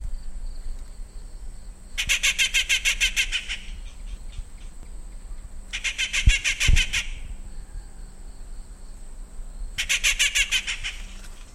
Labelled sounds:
Rufous Treepie (Dendrocitta vagabunda)
- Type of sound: call
- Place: Inthanon Highland Resort, Thailand
- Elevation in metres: 400
- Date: 2015-01-22 17:30